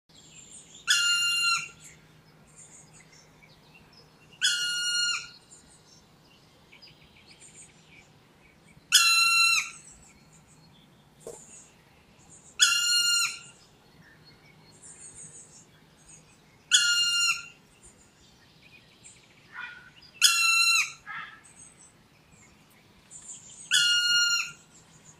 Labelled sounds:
Black Woodpecker (Dryocopus martius)
- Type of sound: call
- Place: Oder-Spree (near Grunow-Dammendorf), Brandenburg, Germany
- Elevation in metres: 70
- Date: 2016-06-02 05:35